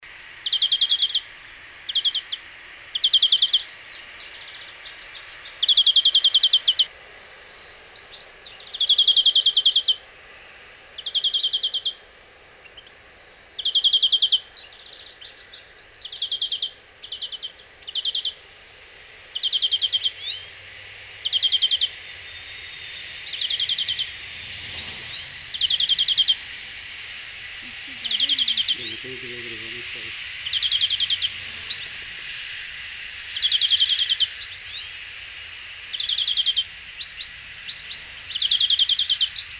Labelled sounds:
European Greenfinch (Chloris chloris)
- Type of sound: call
- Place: Mammendorf, Oberbayern, Bayern, Germany
- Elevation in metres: 550
- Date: 2017-06-24 09:00